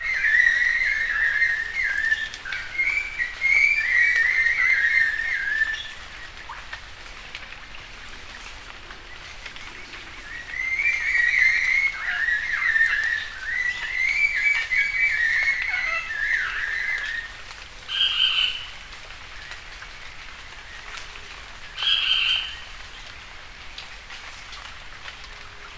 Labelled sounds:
Blue-bellied Parrot (Triclaria malachitacea)
- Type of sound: ID certainty 100%. (Archiv. tape 322 side A track 2 seq. A)